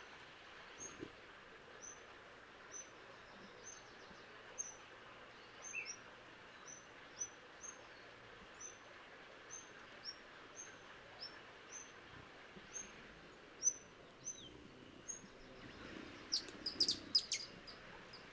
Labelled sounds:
Blue-throated Mountaingem (Lampornis clemenciae)